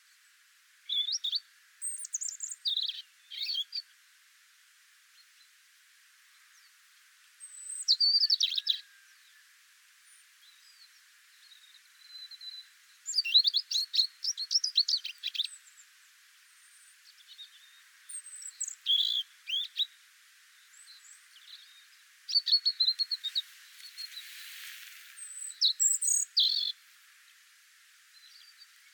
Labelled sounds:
European Robin (Erithacus rubecula)
- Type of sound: song